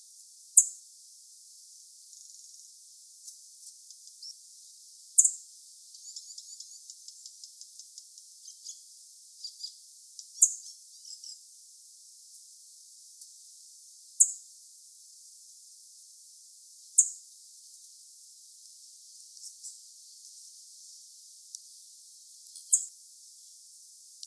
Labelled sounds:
Madagascar Mannikin (Lepidopygia nana)
- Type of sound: call
- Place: Antsirabe, Antsirabe I, Antananarivo, Madagascar
- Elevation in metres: 1500
- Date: 2015-11-14 06:30